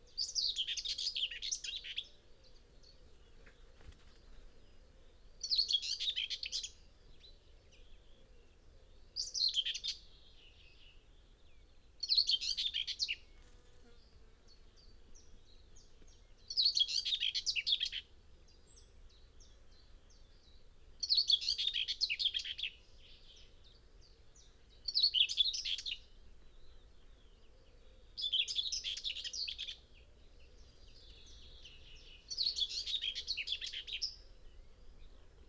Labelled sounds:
Common Whitethroat (Curruca communis)
- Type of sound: song